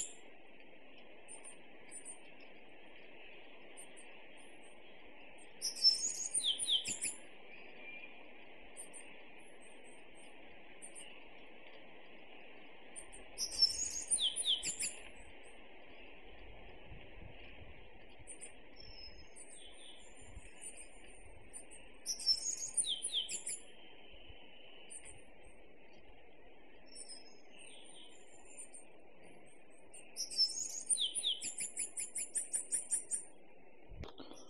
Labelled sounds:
Slate-colored Seedeater (Sporophila schistacea)
- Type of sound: song